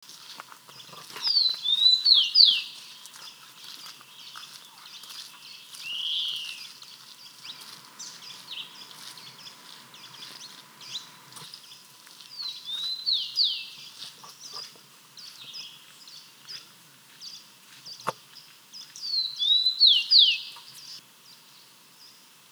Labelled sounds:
Rufous-collared Sparrow (Zonotrichia capensis)
- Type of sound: song
- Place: Montanha, Espírito Santo, Brazil
- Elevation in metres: 190
- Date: 2020-11-18 06:30